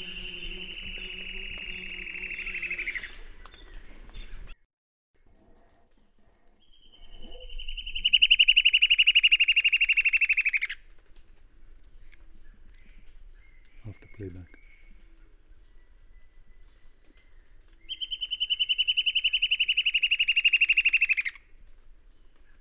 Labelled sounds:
White-browed Antbird (Myrmoborus leucophrys)
- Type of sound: song